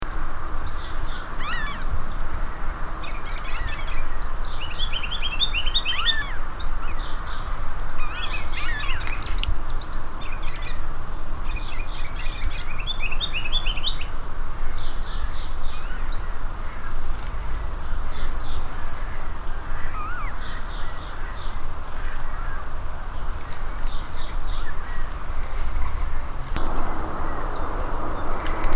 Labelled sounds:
Ruby-crowned Kinglet (Corthylio calendula)
- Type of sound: song
- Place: North Saskatchewan River east bank, Saskatoon, SK, Canada
- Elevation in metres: 500
- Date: 2013-05-08 11:10